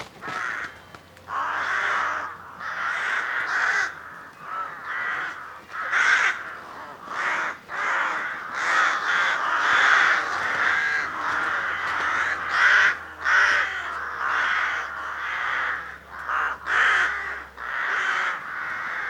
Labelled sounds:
Rook (Corvus frugilegus)
- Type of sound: call